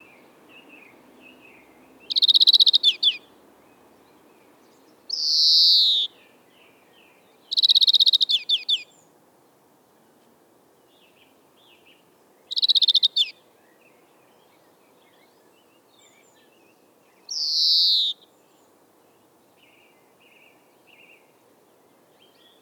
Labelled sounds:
European Greenfinch (Chloris chloris)
- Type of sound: song
- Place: Newcastle upon Tyne, Tyne and Wear, England, United Kingdom
- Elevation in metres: 90
- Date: 1991-05-09 19:30